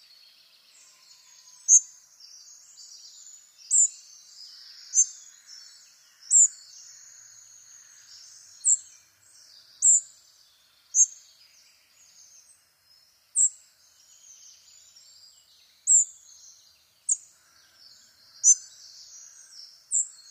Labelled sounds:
Spotted Flycatcher (Muscicapa striata)
- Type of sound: song